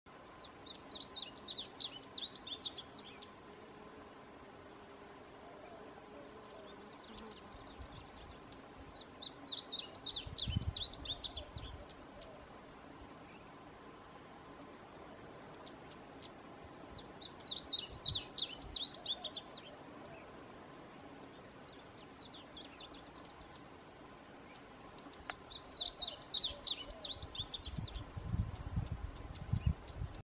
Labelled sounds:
Varied Bunting (Passerina versicolor)
- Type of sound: song
- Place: Coronado National Forest (near Green Valley), Pima, Arizona, United States
- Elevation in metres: 1300
- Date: 2015-06-04 06:00